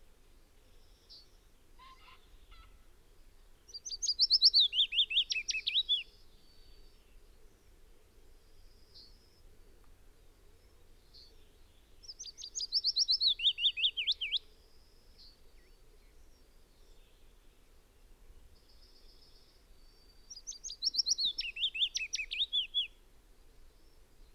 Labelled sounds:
Willow Warbler (Phylloscopus trochilus)
- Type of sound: song